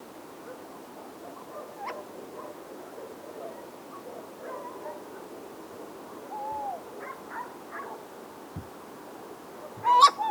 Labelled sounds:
Tawny Owl (Strix aluco)
- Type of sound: call, song
- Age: adult
- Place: Conceição de Tavira, Tavira, Faro, Portugal
- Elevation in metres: 60
- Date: 2020-01-11 22:30